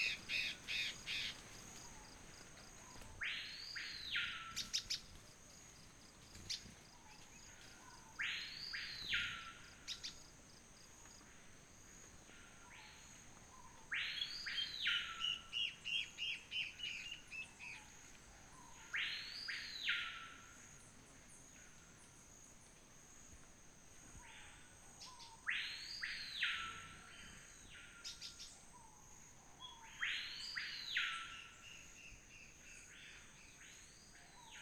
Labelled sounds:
Yellow-browed Antbird (Hypocnemis hypoxantha)
- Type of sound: song